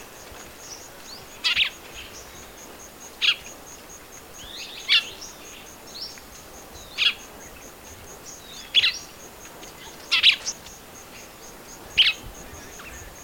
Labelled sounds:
Yellow-throated Sparrow (Gymnoris xanthocollis)
- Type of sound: call
- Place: Sasan, Junagadh, Gujarat, India
- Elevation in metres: 140
- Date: 2012-02-14 12:00
- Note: A few birds in acacia trees opposite Gir Birding Lodge